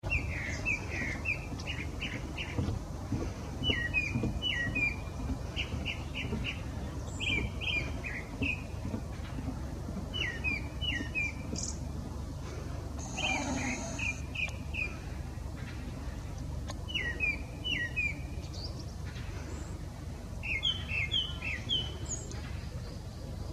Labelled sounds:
Grey-backed Thrush (Turdus hortulorum)
- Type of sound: call
- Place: Seodaemun-gu Mt. Ansan, Seoul, South Korea
- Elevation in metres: 260
- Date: 2016-04-23 18:00